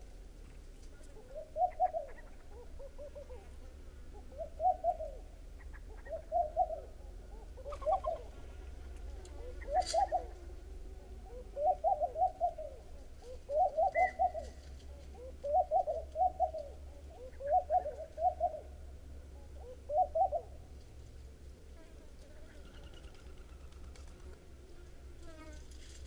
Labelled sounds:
Laughing Dove (Spilopelia senegalensis)
- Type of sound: song